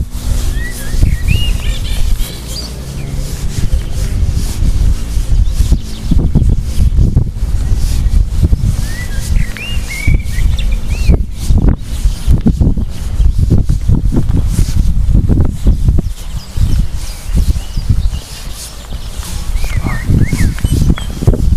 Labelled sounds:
Common Blackbird (Turdus merula)
- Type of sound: song
- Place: Roosendaal, Roosendaal, Noord-Brabant, Netherlands
- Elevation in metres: 0
- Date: 2021-04-03 19:47